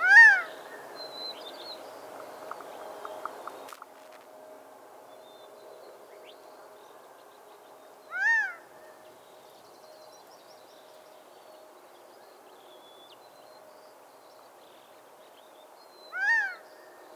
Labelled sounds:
Gambel's Quail (Callipepla gambelii)
- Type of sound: call